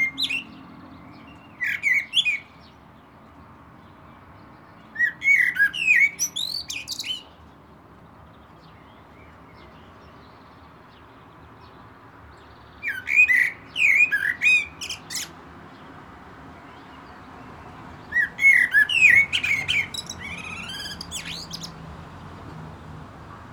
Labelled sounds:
Common Blackbird (Turdus merula)
- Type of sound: song